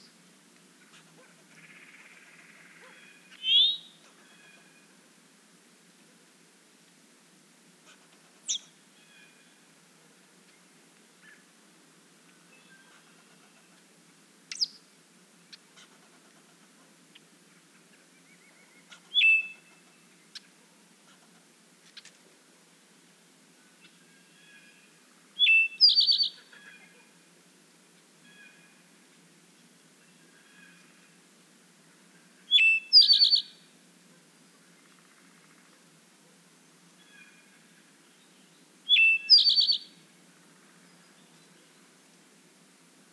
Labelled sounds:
Eastern Towhee (Pipilo erythrophthalmus)